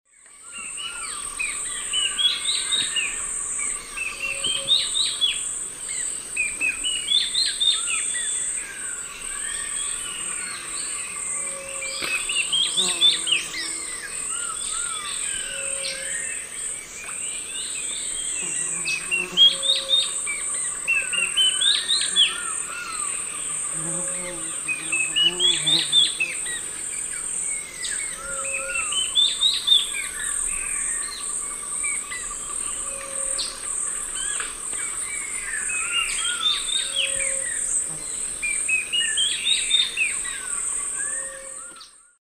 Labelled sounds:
Amazonian Streaked Antwren (Myrmotherula multostriata)
- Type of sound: song
- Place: Sucumbíos: 'Sacha Lodge', n bank Río Napo, Ecuador
- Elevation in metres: 220